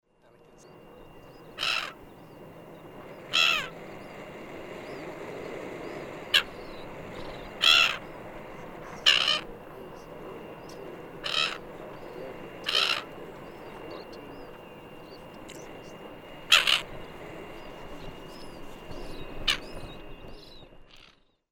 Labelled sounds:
Grey-headed Gull (Chroicocephalus cirrocephalus)
- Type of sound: flight call
- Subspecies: cirrocephalus
- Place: Guayas: "Ecuasal", near Salinas, Santa Elena Peninsula, Ecuador
- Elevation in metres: 10
- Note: Moore et al. 2013: Bird Sounds of Ecuador DVD Single adult